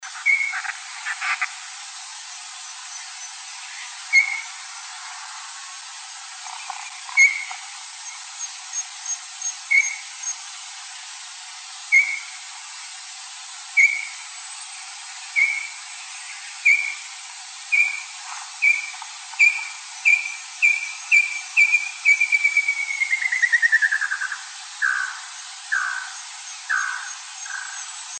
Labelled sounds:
Small-billed Tinamou (Crypturellus parvirostris)
- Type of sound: song
- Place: Morro Vermelho, Nísia Floresta, Rio Grande do Norte, Brazil
- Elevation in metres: 70
- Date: 2004-12-03 05:30